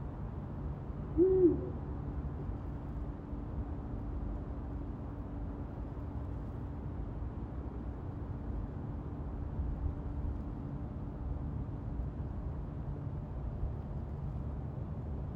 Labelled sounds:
Eurasian Eagle-Owl (Bubo bubo)
- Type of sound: call
- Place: Langgewann, Heidelberg, Baden-Württemberg, DE, Germany
- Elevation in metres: 110
- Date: 2024-01-24 23:45